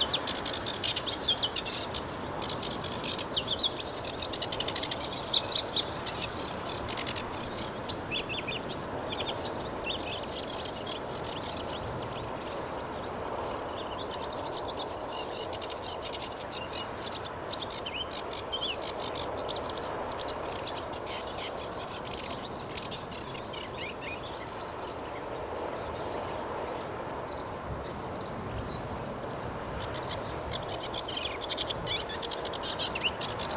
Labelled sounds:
Sedge Warbler (Acrocephalus schoenobaenus)
- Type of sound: song